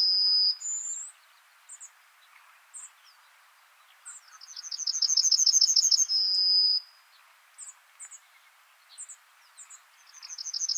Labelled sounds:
Yellowhammer (Emberiza citrinella)
- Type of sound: song